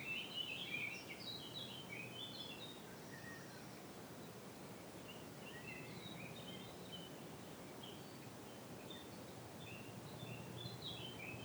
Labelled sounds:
Eurasian Blackcap (Sylvia atricapilla)
- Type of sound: song